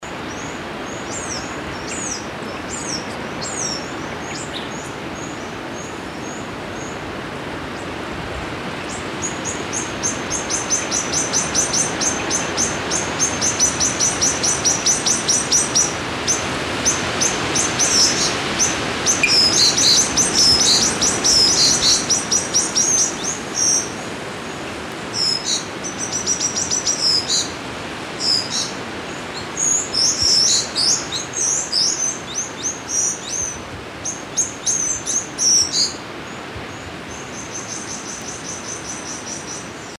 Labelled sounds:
Hooded Mountain Tanager (Buthraupis montana)
- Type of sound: loudsong
- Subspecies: cucullata
- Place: Pichincha: sw-slope of Volcán Corazon, Ecuador
- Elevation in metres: 3150
- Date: 1995-01-19 06:07